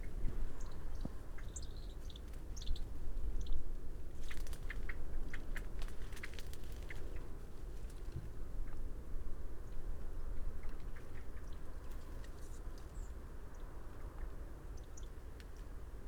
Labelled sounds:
Yellowhammer (Emberiza citrinella)
- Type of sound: call, flight call
- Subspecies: citrinella
- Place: Ryedale District, (near Helperthorpe), North Yorkshire, England, United Kingdom
- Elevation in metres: 80
- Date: 2020-02-04 08:21